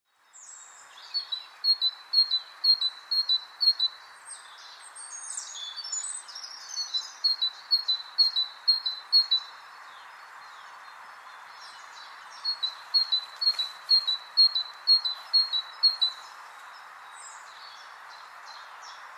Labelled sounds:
Great Tit (Parus major)
- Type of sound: song
- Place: Genneper Parken, Eindhoven, Noord-Brabant, Netherlands
- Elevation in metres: 20
- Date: 2020-03-14 10:38